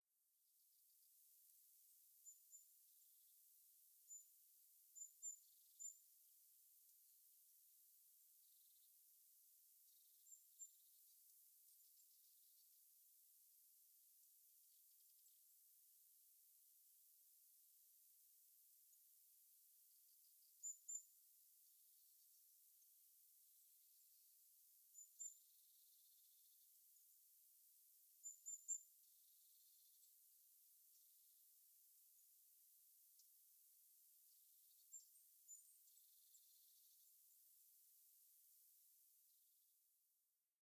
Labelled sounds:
Common Firecrest (Regulus ignicapilla)
- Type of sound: call
- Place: Alvega e Concavada (near Concavada), Abrantes, Santarém, Portugal
- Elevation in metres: 60
- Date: 2021-01-16 17:00